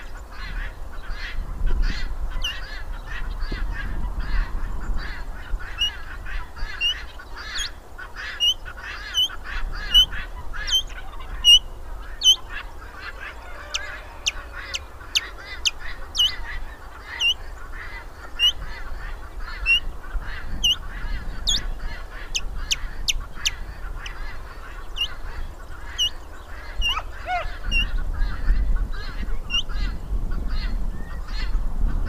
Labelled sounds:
Black-winged Kite (Elanus caeruleus)